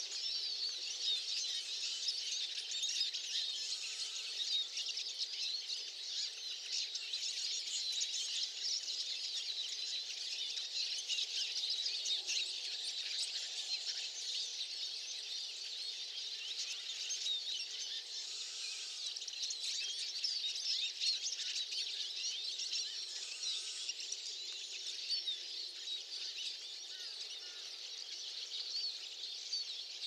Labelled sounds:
Eurasian Siskin (Spinus spinus)
- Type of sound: call, song, subsong
- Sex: female, male
- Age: adult, juvenile
- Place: Arrondissement d'Argentan (near Champsecret), Orne, Normandy, France
- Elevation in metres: 260
- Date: 2024-03-20 11:29
- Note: Huge flock (at least 100 birds) in the canopy of a Larch woodland